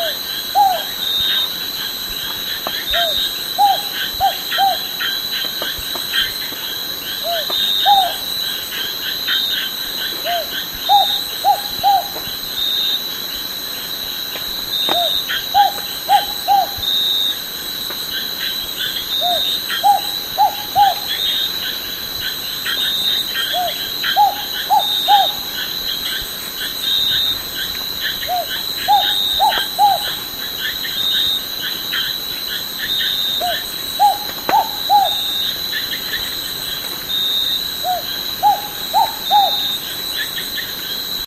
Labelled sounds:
Luzon Hawk-Owl (Ninox philippensis)